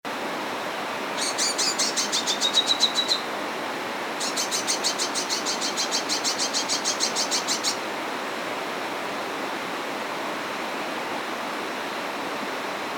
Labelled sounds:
Luzon Sunbird (Aethopyga jefferyi)
- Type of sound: call
- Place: Awan-Igid trail, Mountain Province, Luzon, Philippines
- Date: 2008-02-01
- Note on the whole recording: Male calling from flowering shrub just above trail